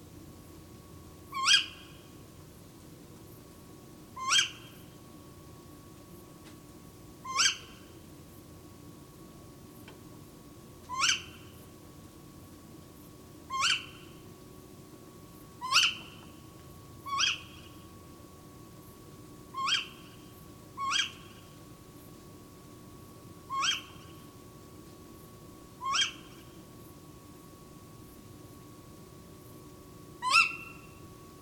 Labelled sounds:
Tawny Owl (Strix aluco)
- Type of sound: call